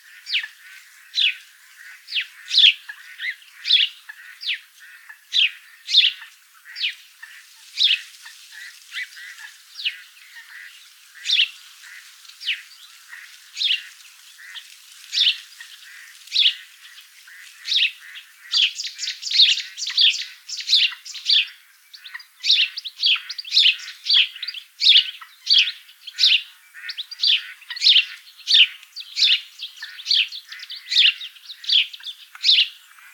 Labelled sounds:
Eurasian Tree Sparrow (Passer montanus)
- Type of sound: call